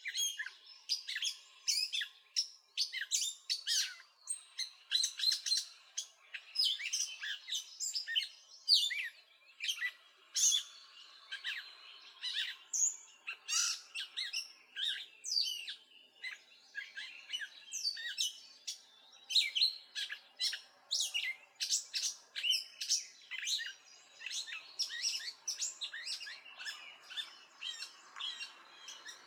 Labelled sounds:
Grey Catbird (Dumetella carolinensis)